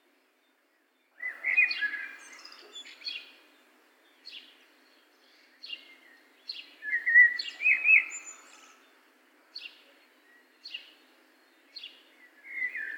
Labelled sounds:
Common Blackbird (Turdus merula)
- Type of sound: song